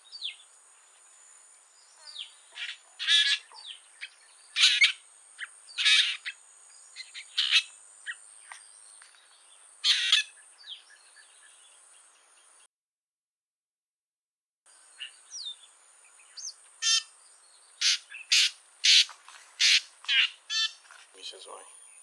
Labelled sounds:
Black Drongo (Dicrurus macrocercus)
- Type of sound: song